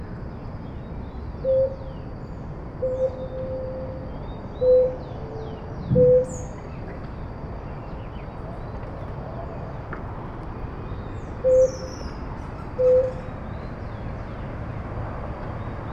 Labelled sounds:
Blue Ground Dove (Claravis pretiosa)
- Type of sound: call
- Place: Londrina, Londrina, Paraná, Brazil
- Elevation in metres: 500
- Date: 2014-12-05 08:00